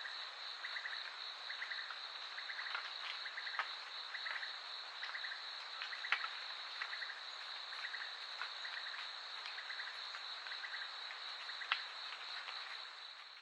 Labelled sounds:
Speckled Tinkerbird (Pogoniulus scolopaceus)
- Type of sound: song